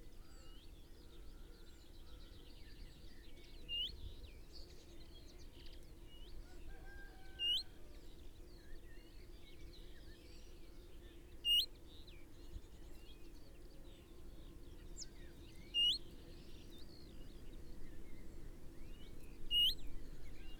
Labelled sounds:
Willow Warbler (Phylloscopus trochilus)
- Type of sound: call